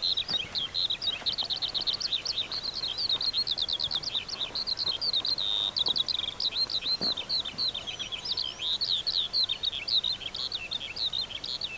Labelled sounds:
Eurasian Skylark (Alauda arvensis)